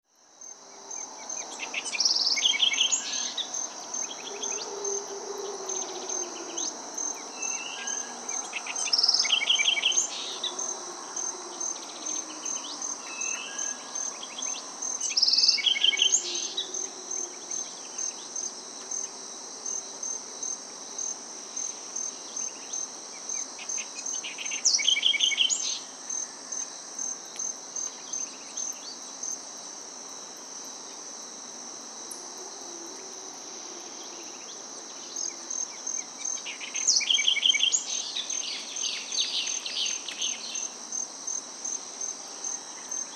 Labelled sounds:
House Wren (Troglodytes aedon)
- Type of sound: song
- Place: La Fortuna, San Carlos Canton, Alajuela, Costa Rica
- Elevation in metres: 550
- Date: 1997-12-01